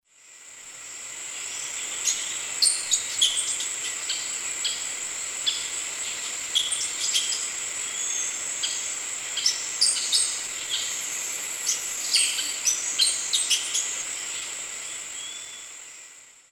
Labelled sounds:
Giant Cowbird (Molothrus oryzivorus)
- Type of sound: song
- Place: Esmeraldas: Playa de Oro, village and vicinity, Río Santiago, Ecuador
- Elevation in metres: 60